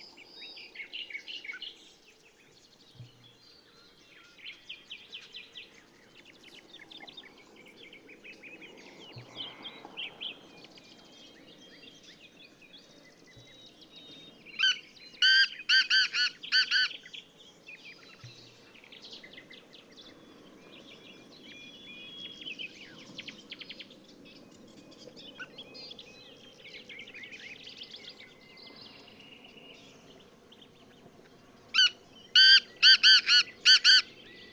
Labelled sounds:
Black Francolin (Francolinus francolinus)
- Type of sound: song